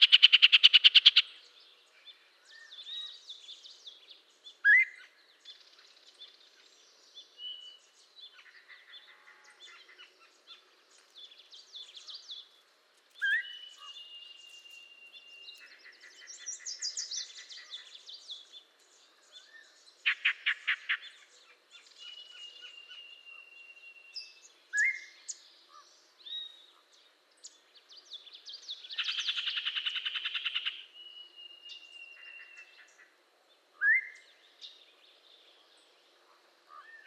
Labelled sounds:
Yellow-breasted Chat (Icteria virens)
- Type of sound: song